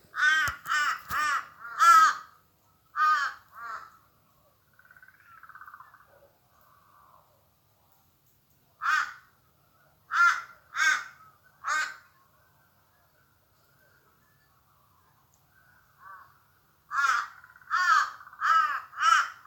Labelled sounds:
Torresian Crow (Corvus orru)
- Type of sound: call, song
- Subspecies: cecilae
- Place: Aspley, Brisbane City, Queensland, Australia
- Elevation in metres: 30
- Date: 2020-04-05 08:01